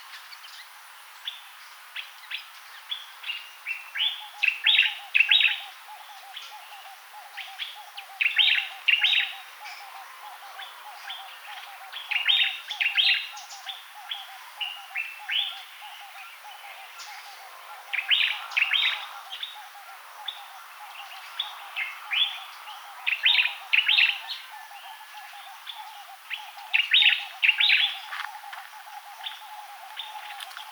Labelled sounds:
Common Bulbul (Pycnonotus barbatus)
- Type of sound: call